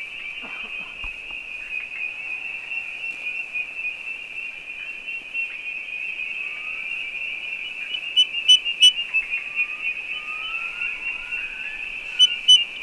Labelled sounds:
Band-tailed Guan (Penelope argyrotis)